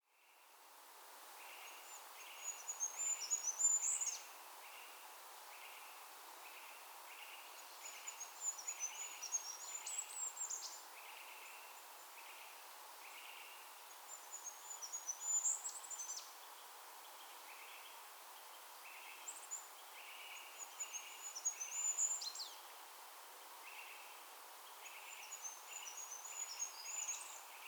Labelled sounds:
Goldcrest (Regulus regulus)
- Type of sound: song, subsong
- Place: Gemeinde Schlins (near Schlins), Feldkirch District, Vorarlberg, Austria
- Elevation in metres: 550
- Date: 2022-02-20 12:10